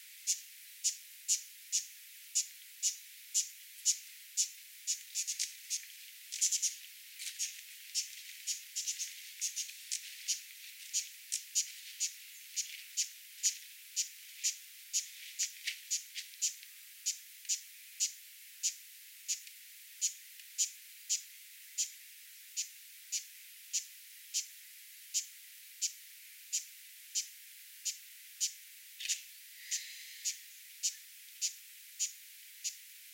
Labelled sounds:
Long-tailed Sylph (Aglaiocercus kingii)
- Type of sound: alarm call
- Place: Cajamarca, Tolima, Colombia
- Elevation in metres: 2900
- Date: 2013-03-23 10:52
- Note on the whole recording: Ref: OHM 384. Macho emitiendo llamados de alarma ante la presencia de Glaucidium jardinii. Borde de bosque montano alto